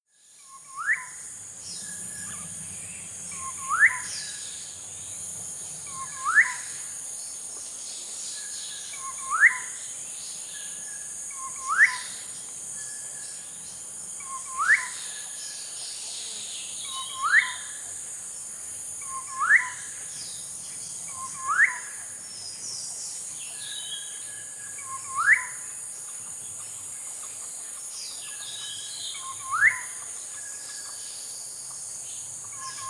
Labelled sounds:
Sunda Scimitar Babbler (Pomatorhinus bornensis)
- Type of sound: song
- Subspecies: occidentalis
- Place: Taman Negara National Park, Malaysia
- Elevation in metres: 110
- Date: 1988-02-27 11:00